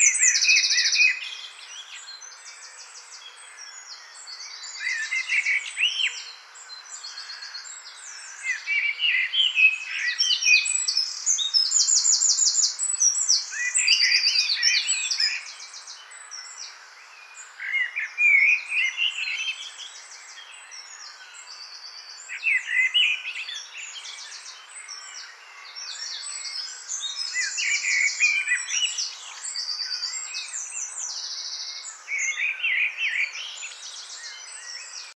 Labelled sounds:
Common Blackbird (Turdus merula)
- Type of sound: song